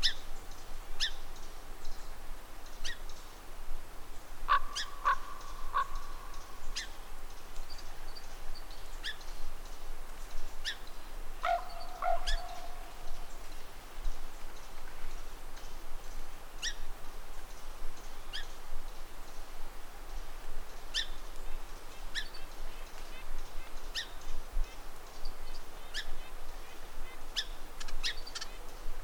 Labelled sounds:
Song Sparrow (Melospiza melodia)
- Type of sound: Recorded on a Marantz PMD661 recorder using a Sennheiser ME66 microphone. playback-used:no